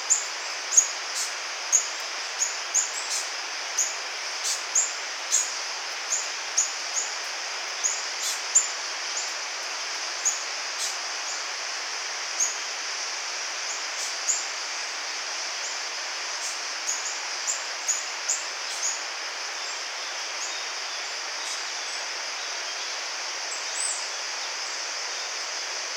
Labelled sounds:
Blue-cheeked Flowerpecker (Dicaeum maugei)
- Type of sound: call